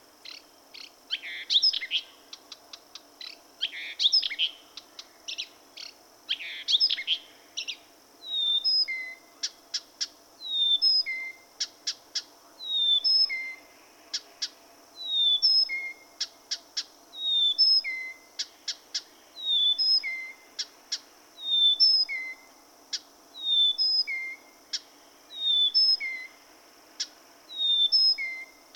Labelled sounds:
Blyth's Reed Warbler (Acrocephalus dumetorum)